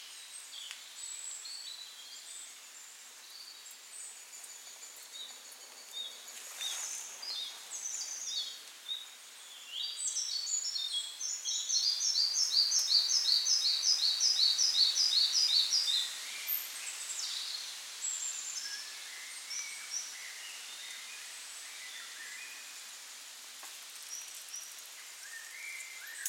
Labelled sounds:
Red-breasted Flycatcher (Ficedula parva)
- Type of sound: song